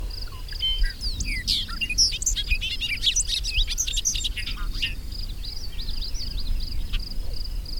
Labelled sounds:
Bobolink (Dolichonyx oryzivorus)
- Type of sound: song
- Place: Michigan, Waterloo SRA, United States
- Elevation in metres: 250
- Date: 2008-06-13